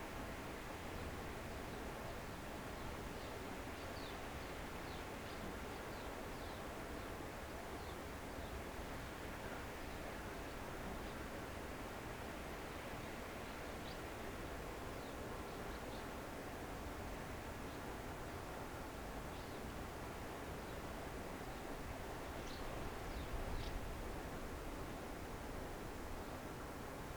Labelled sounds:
Common House Martin (Delichon urbicum)
- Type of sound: nocturnal flight call
- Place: Minnertsga, Waadhoeke, Friesland, Netherlands
- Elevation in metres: 0
- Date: 2022-07-06 02:00